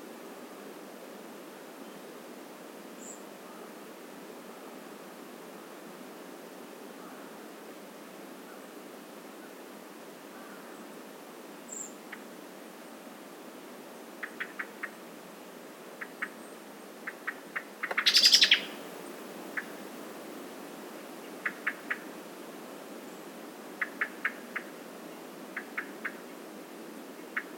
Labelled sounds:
Common Blackbird (Turdus merula)
- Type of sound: alarm call